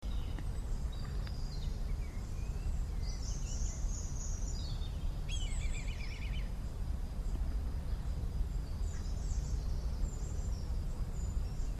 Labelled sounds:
Black Kite (Milvus migrans)
- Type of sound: song
- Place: Margem do Rio Minho, Vila Nova de Cerveira, Viana do Castelo, Portugal
- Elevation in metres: 0
- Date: 2018-06-23 06:23